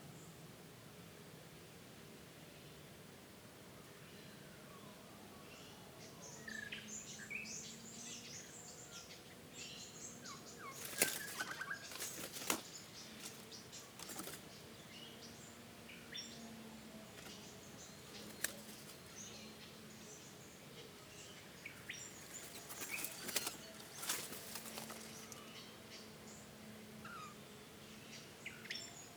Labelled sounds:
Regent Bowerbird (Sericulus chrysocephalus)